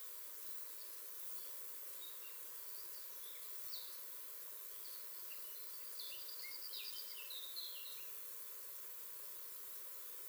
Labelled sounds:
Eurasian Blackcap (Sylvia atricapilla)
- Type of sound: song